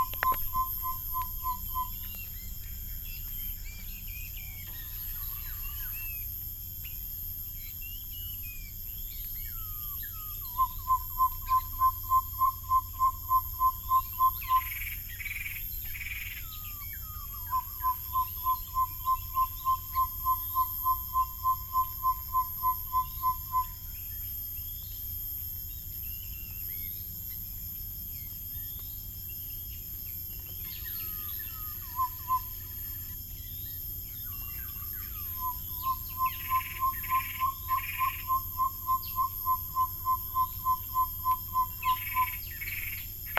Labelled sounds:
Black-throated Babbler (Stachyris nigricollis)
- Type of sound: song
- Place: Jalan Mungkom, Brunei
- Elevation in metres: 50
- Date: 2019-03-25 08:00